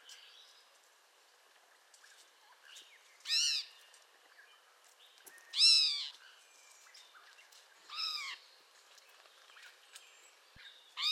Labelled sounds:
Spotted Towhee (Pipilo maculatus)
- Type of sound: call